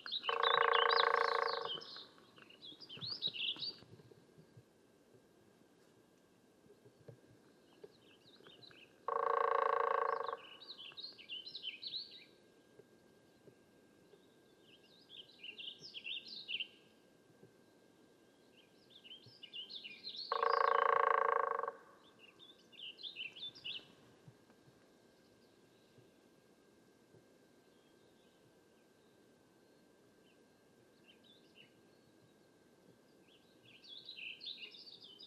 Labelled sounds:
Hairy Woodpecker (Leuconotopicus villosus)
- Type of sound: drumming